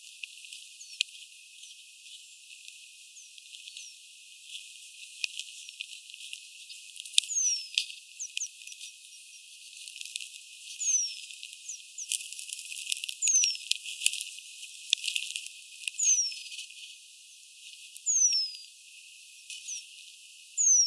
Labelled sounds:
White-crowned Penduline Tit (Remiz coronatus)
- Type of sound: call